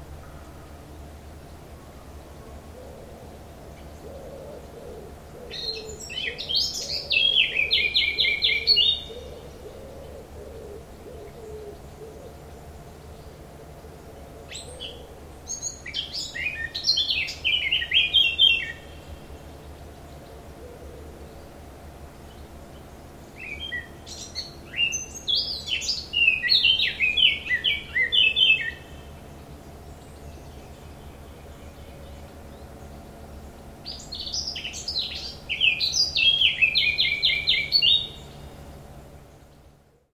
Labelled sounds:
Eurasian Blackcap (Sylvia atricapilla)
- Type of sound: song